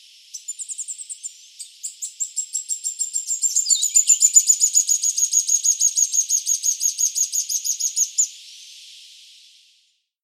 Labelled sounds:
Red-faced Spinetail (Cranioleuca erythrops)
- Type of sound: call
- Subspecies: erythrops
- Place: Mindo, Pichincha, Ecuador
- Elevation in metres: 1200
- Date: 2015-03-19 09:00